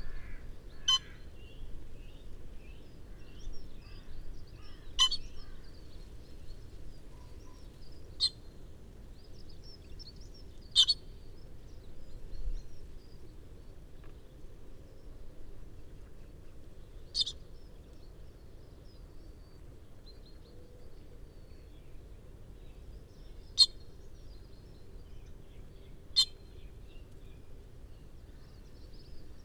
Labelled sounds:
Common Pheasant (Phasianus colchicus)